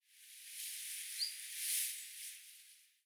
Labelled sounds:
Red-flanked Bluetail (Tarsiger cyanurus)
- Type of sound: call
- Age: juvenile
- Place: Schiermonnikoog, Friesland, Netherlands
- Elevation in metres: 10
- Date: 2020-10-15 11:30